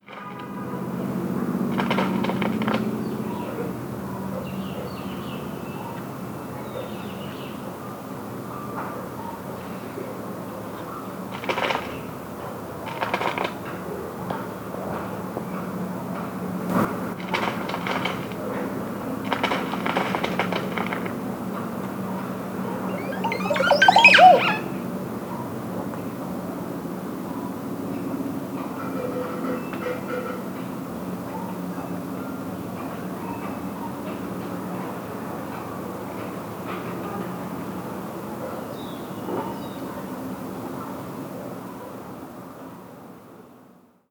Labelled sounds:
Montezuma Oropendola (Psarocolius montezuma)
- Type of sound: call, song
- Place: Xalapa Enríquez, Xalapa, Veracruz, Mexico
- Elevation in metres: 1400
- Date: 2015-10-14 08:20